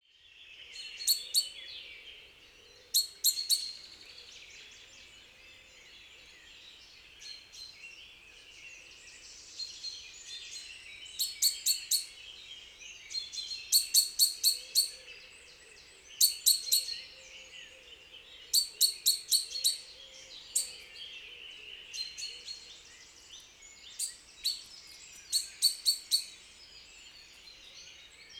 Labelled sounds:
Common Blackbird (Turdus merula)
- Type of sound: alarm call, call
- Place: Nébias, Aude, Occitanie, France
- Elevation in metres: 700
- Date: 2021-05-16 06:40
- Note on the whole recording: dc-r302 + em272 xlr clippy stereo